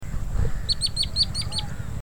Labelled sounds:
Wood Sandpiper (Tringa glareola)
- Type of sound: call
- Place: Baga Fields, Goa, India
- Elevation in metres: 3
- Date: 2010-01-08